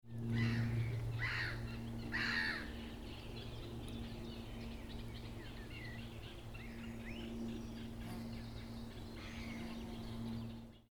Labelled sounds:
Black-headed Gull (Chroicocephalus ridibundus)
- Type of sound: flight call
- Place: Marais de l'Etournel, Pougny, Ain, France
- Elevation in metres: 340
- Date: 2008-06-26
- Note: Small flock in flight